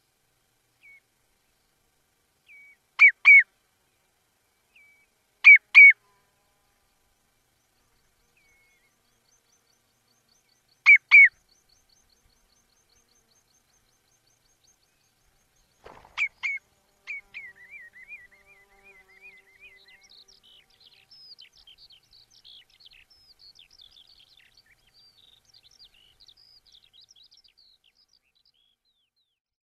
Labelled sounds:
Common Redshank (Tringa totanus)